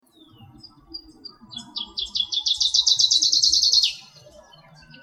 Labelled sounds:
Black-crested Warbler (Myiothlypis nigrocristata)
- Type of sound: song
- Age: adult
- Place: Cajicá, Cajicá, Cundinamarca, Colombia
- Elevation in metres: 2600
- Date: 2020-02-07 08:00
- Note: una pareja de individuos observados en borde de matorral nativo forrajeando